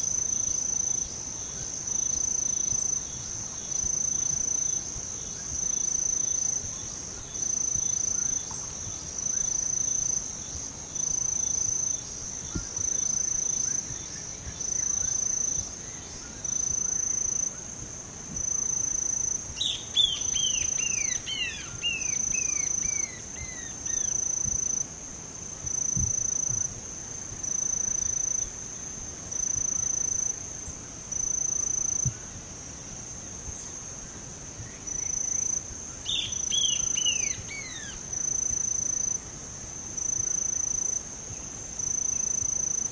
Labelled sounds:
Narrow-billed Woodcreeper (Lepidocolaptes angustirostris)